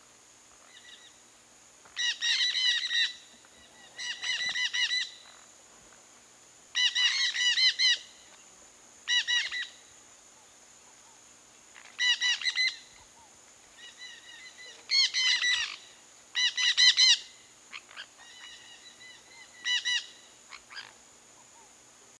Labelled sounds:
Jandaya Parakeet (Aratinga jandaya)